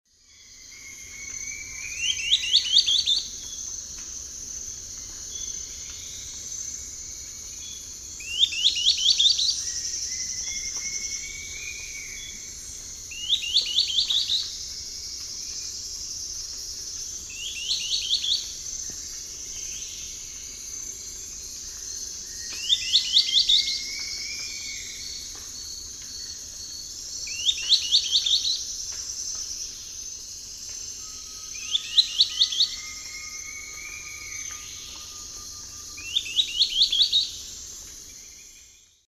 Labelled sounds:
Wedge-billed Woodcreeper (Glyphorynchus spirurus)
- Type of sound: song
- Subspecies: castelnaudii
- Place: Orellana: Laguna Añangu ('Napo Wildlife Center'), s-bank Río Napo, Ecuador
- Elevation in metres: 235